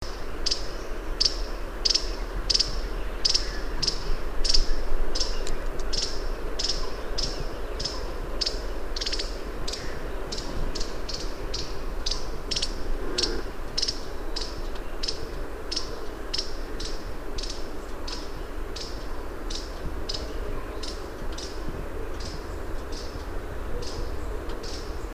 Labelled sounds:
Grey-bellied Tesia (Tesia cyaniventer)
- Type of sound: call
- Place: Dikhala, Corbett NP, Uttaranchal, India
- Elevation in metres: 500
- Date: 2007-01-04 17:00